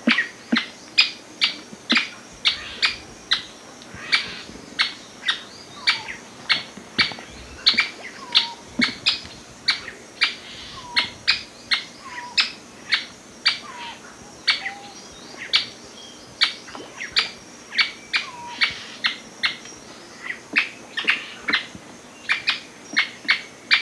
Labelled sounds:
Straight-billed Woodcreeper (Dendroplex picus)
- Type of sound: call